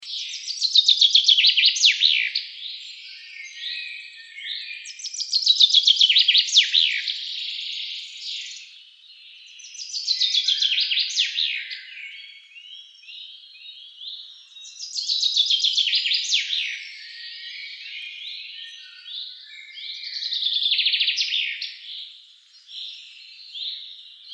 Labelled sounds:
Common Chaffinch (Fringilla coelebs)
- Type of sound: song
- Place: AM Poland Zielonka Forest Landscape Park (near Zielonka), Wielkopolskie Voivodeship
- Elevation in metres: 91
- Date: 2012-04-28 9:00